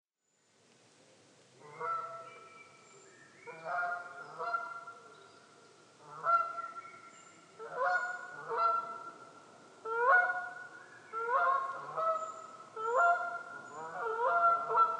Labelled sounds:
Whooper Swan (Cygnus cygnus)
- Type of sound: call
- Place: Södra Flänningen, N of Östervåla, Uppland, Sweden
- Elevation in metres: 70
- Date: 2013-04-14 06:00